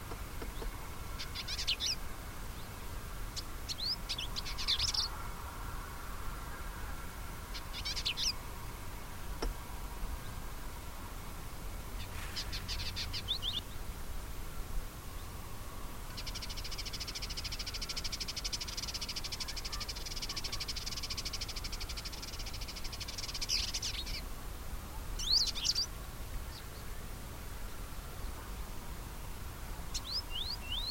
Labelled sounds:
Village Indigobird (Vidua chalybeata)
- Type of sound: song